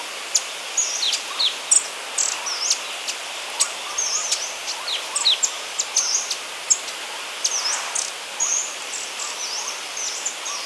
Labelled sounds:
Black-throated Bushtit (Aegithalos concinnus)
- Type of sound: call
- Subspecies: annamensis
- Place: Mount Lang Bian, Lạc Dương, Lâm Đồng, Vietnam
- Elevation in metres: 1900
- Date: 2018-03-29 07:45
- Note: Small flock in open pine forest along summit track at 1900m